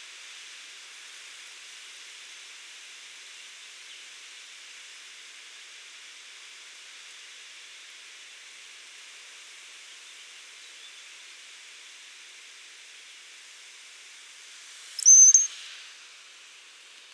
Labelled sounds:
Brown-headed Cowbird (Molothrus ater)
- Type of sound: song